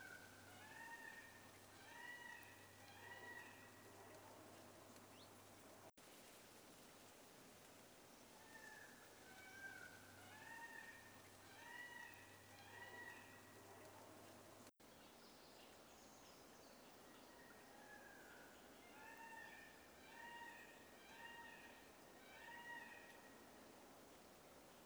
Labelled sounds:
Indian Peafowl (Pavo cristatus)